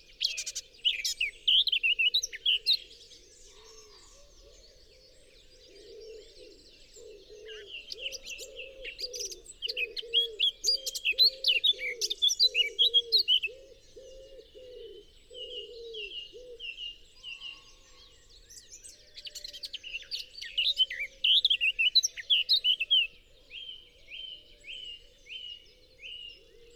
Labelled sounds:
Eurasian Blackcap (Sylvia atricapilla)
- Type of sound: song